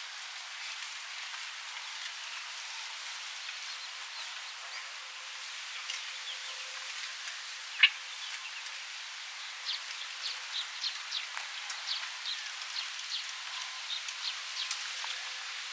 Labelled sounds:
Clamorous Reed Warbler (Acrocephalus stentoreus)
- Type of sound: call